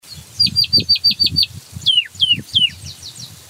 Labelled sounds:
Unicolored Blackbird (Agelasticus cyanopus)
- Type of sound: song
- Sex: male
- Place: Tanquã, Rio Piracicaba, Piracicaba, São Paulo, Brazil
- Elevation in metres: 460
- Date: 2013-09-13 11:00